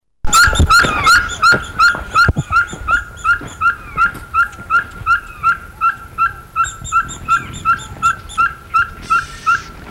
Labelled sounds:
Honduran Emerald (Amazilia luciae)
- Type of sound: distress
- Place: Olanchito, Dept. of Yoro, Honduras
- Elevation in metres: 500
- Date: 2004-09-15 8:00
- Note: The Honduran Emerald is still locally common in patches of the arid thorn scrub forest